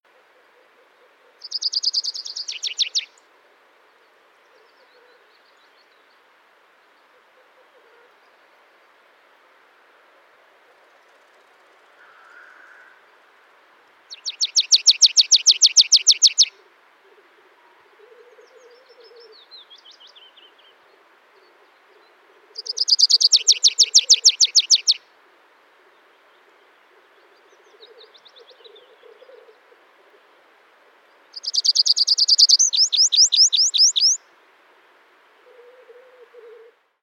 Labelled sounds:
Tree Pipit (Anthus trivialis)
- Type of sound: song
- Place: Lierne, Trøndelag, Norway
- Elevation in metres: 380
- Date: 2020-06-09 11:10